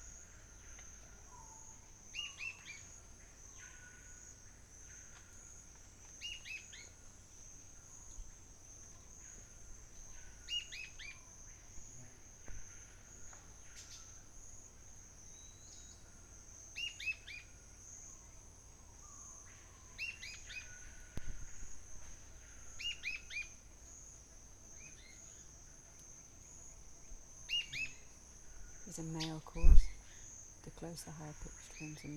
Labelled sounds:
Yellow-browed Antbird (Hypocnemis hypoxantha)
- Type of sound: quiet calls